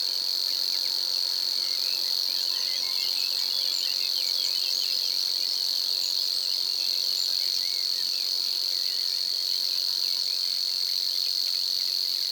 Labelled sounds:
Savi's Warbler (Locustella luscinioides)